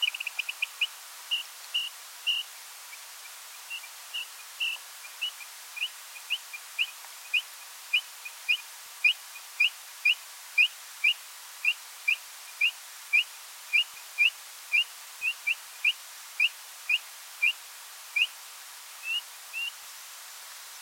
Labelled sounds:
Eurasian Dotterel (Charadrius morinellus)